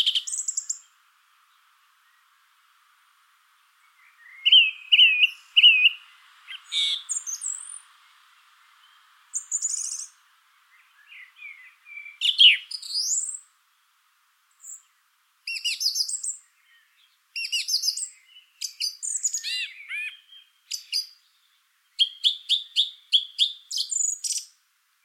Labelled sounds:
Song Thrush (Turdus philomelos)
- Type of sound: song